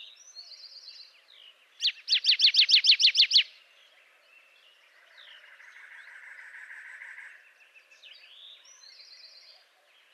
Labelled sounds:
Canyon Towhee (Melozone fusca)
- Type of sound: song